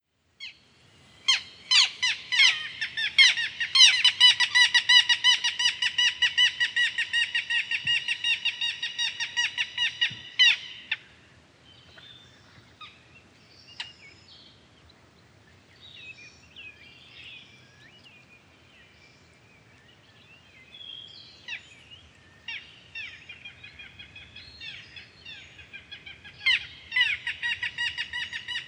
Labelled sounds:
Little Gull (Hydrocoloeus minutus)
- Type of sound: call
- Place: Norum, Robertsfors Ö, Robertsfors Municipality, Västerbottens län, Sweden
- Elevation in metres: 0
- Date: 2022-06-25 08:00